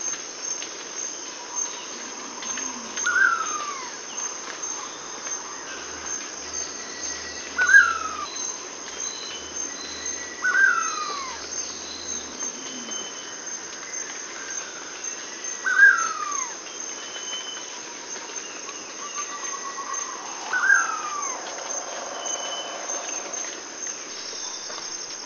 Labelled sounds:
Blue-headed Pitta (Hydrornis baudii)
- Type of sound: song